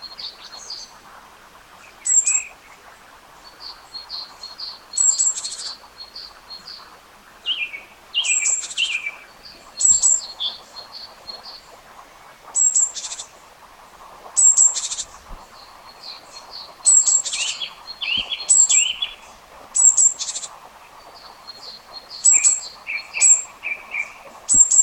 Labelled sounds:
Great Tit (Parus major)
- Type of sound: call